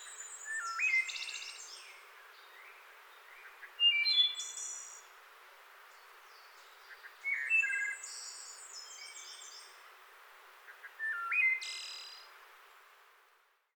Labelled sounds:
Wood Thrush (Hylocichla mustelina)
- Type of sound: song